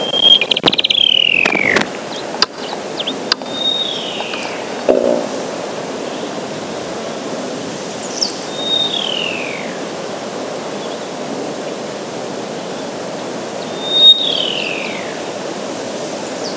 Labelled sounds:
African Rock Pipit (Anthus crenatus)
- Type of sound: song